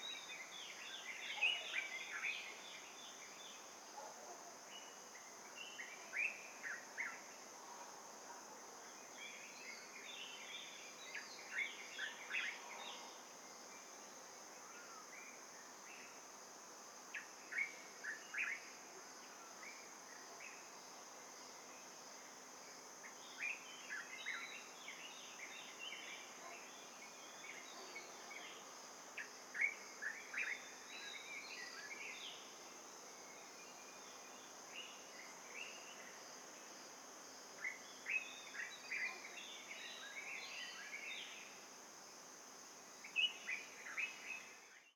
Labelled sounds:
Dark-capped Bulbul (Pycnonotus tricolor)
- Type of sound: song